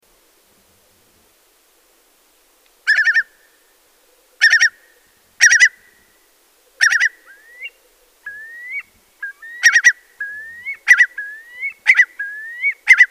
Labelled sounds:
Eurasian Whimbrel (Numenius phaeopus)
- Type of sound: call
- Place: Sokas, Latvia
- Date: 2010-05-02 20:00
- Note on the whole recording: call alarm from the ground